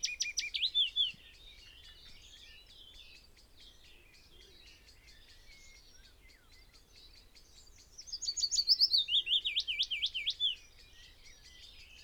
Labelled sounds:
Willow Warbler (Phylloscopus trochilus)
- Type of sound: song